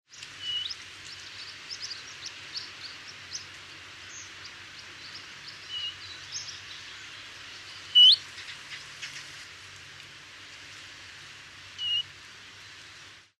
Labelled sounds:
Willow Warbler (Phylloscopus trochilus)